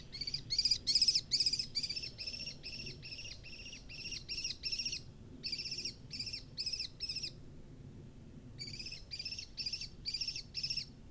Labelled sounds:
Common Kestrel (Falco tinnunculus)
- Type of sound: call
- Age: juvenile
- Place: Ryedale District (near West Lutton), North Yorkshire, England, United Kingdom
- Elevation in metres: 120
- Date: 2014-07-21 06:31
- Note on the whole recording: Kestrel calls ... not filtered ... parabolic ... background noise ... juvenile bird